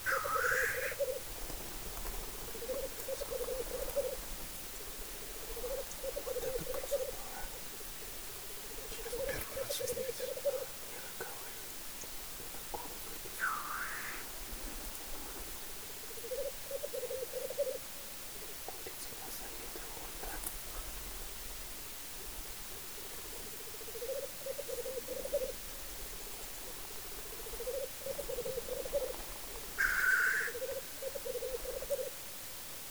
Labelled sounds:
Black Grouse (Lyrurus tetrix)
- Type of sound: song